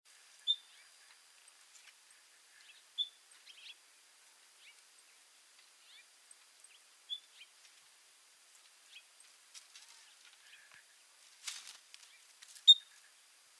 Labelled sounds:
Abert's Towhee (Melozone aberti)
- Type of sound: call
- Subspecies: aberti
- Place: San Simon Cienega, Cochise County, Arizona, United States
- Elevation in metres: 1100
- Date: 2012-03-30 07:53
- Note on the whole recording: 1st cut of this individual; [previously used subspecies 'vorhiesi' used by Phillips et al. not used by IOC now]